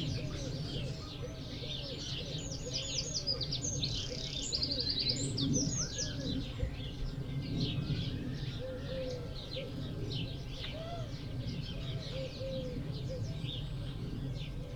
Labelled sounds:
Eurasian Collared Dove (Streptopelia decaocto)